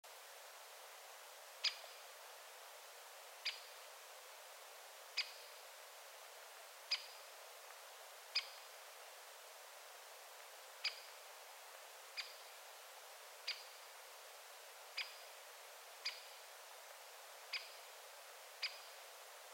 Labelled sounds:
Great Spotted Woodpecker (Dendrocopos major)
- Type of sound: song
- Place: Emst, Epe, Gelderland, Netherlands
- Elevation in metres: 40
- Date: 2019-02-01 11:20